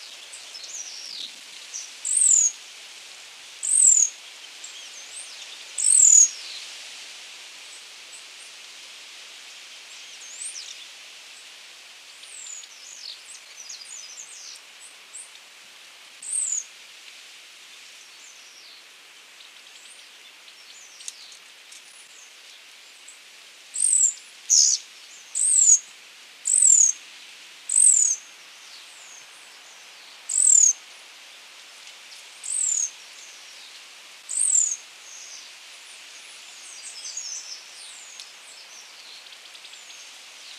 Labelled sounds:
Mountain Wren (Troglodytes solstitialis)